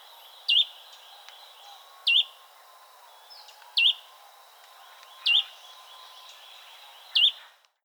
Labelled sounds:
Olive-chested Flycatcher (Myiophobus cryptoxanthus)
- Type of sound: song
- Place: Wild Sumaco, Napo, Ecuador
- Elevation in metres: 1500
- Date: 2017-10-18 07:00